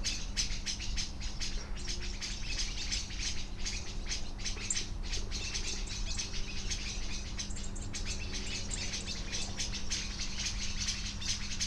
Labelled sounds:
Common Blackbird (Turdus merula)